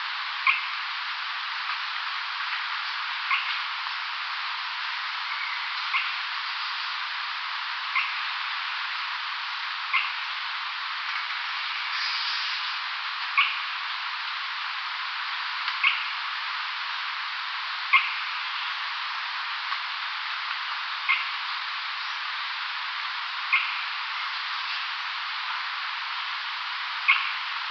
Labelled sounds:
African Goshawk (Accipiter tachiro)
- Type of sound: call
- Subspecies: pembaensis
- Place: Pemba North, Ngezi Forest edge, Tanzania
- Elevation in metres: 35
- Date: 2021-01-15 06:56